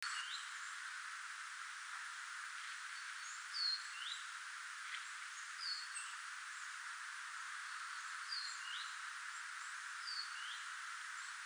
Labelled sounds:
Coal Tit (Periparus ater)
- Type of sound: song
- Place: Augsburg, Siebenbrunn-Süd north, Germany
- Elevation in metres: 500
- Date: 2016-09-15 08:30